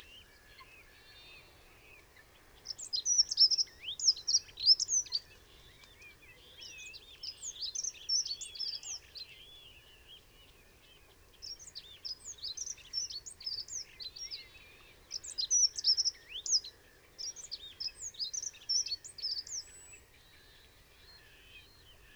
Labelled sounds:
Dunnock (Prunella modularis)
- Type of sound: song
- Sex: male
- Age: adult
- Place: Tacumshin Lake (East End), County Wexford, Ireland
- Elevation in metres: 0
- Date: 2024-03-15 18:00